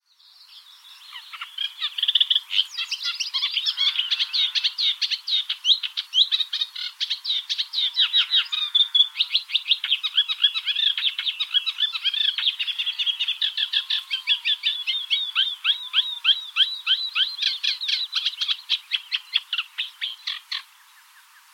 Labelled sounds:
Eurasian Reed Warbler (Acrocephalus scirpaceus)
- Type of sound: song
- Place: Fiel-Sued, Dithmarschen, Schleswig-Holstein, Germany
- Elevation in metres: 1
- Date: 2011-05-20